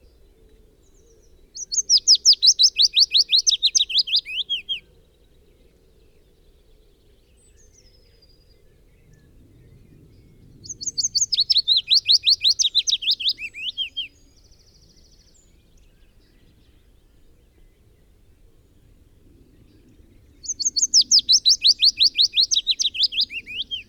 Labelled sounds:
Willow Warbler (Phylloscopus trochilus)
- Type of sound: song